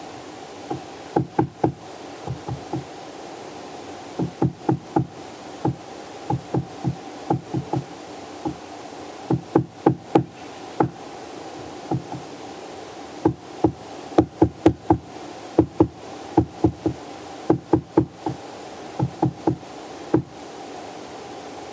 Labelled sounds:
Black Woodpecker (Dryocopus martius)
- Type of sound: drumming
- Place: Augsburg, Bavarian Swabia, Bavaria, Germany
- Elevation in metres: 500
- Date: 2015-11-26 08:30